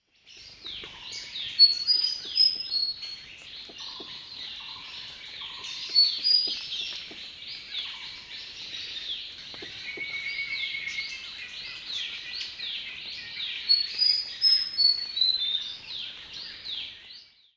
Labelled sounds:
White-throated Fantail (Rhipidura albicollis)
- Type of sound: song
- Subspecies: celsa
- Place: Thi Nuey Station, Thung Yai Naresuan Wildlife Sanctuary, Thailand
- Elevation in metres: 800
- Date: 2017-12-08 08:30